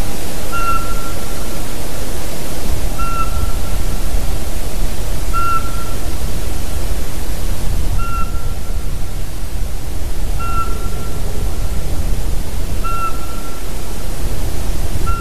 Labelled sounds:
Eurasian Pygmy Owl (Glaucidium passerinum)